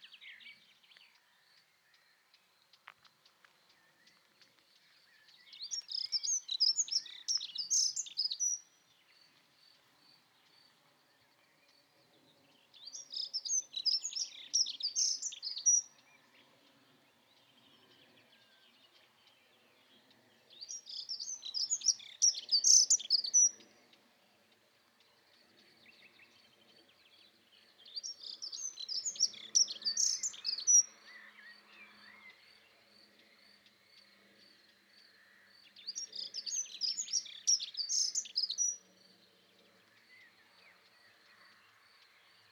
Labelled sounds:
Dunnock (Prunella modularis)
- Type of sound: song